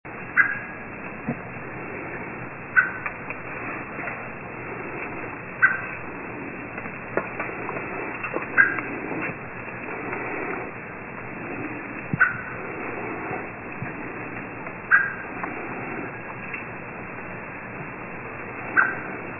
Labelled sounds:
White-necked Thrush (Turdus albicollis)
- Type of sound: call
- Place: La Selva Lodge, Sucumbios/Napo, Ecuador
- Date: 1996-07-12